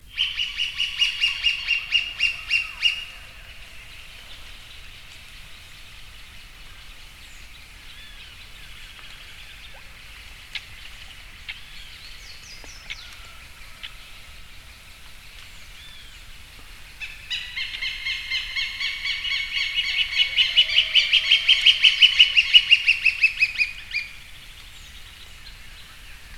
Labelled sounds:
Rufous Hornero (Furnarius rufus)
- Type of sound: song
- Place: Intervales National Park, Sao Paulo, Brazil
- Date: 2004-08-07 06:15
- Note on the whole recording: ID certainty 100%. (Archiv. tape 332 side A track 51 seq. A)